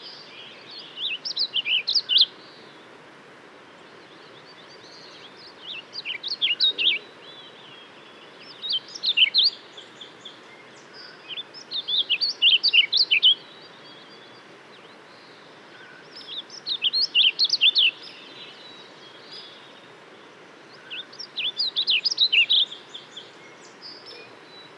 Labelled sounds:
Warbling Vireo (Vireo gilvus)
- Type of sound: song